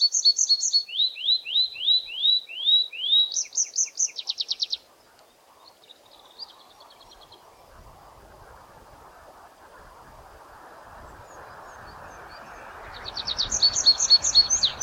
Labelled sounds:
Semicollared Flycatcher (Ficedula semitorquata)
- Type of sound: song